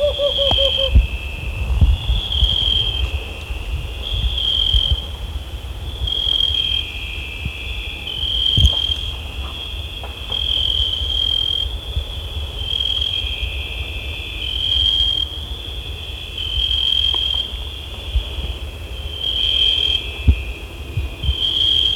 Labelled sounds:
Cinnamon Screech Owl (Megascops petersoni)
- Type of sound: song